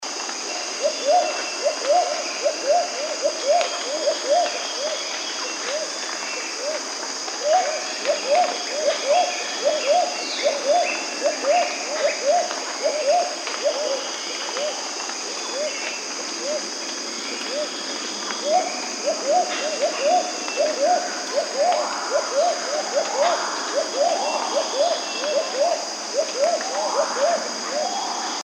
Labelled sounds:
Great Cuckoo-Dove (Reinwardtoena reinwardti)
- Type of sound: song
- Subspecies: griseotincta
- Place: Ok Ma road, Tabubil, Western Province, Papua New Guinea
- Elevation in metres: 700
- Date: 2007-06-21 08:00
- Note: Two birds singing at the same time